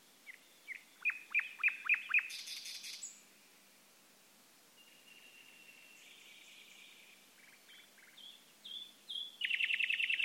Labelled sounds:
Common Nightingale (Luscinia megarhynchos)
- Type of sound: song